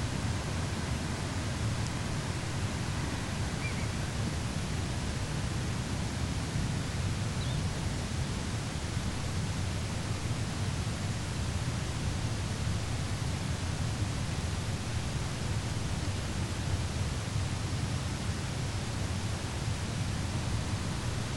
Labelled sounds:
Eurasian Whimbrel (Numenius phaeopus)
- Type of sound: nocturnal flight call